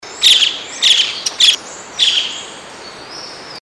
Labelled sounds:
Boat-billed Flycatcher (Megarynchus pitangua)
- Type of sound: call
- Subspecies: mexicanus
- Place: Los Cusingos, Alexander Skutch Farm, Costa Rica
- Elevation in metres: 1500
- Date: 2012-07-07